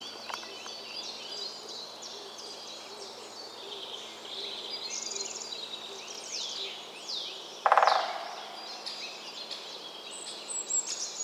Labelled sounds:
Great Spotted Woodpecker (Dendrocopos major)
- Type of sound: drumming
- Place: Main-Kinzig-Kreis (near Schöneck), Darmstadt, Hessen, Germany
- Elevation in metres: 170
- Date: 2019-03-29 11:30